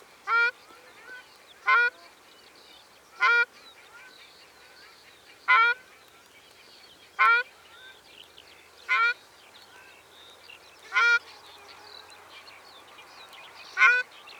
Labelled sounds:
Ruddy Shelduck (Tadorna ferruginea)
- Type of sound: flight call
- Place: Torma Lake, Buryatia, Russian Federation
- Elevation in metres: 550
- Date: 2019-06-24 10:30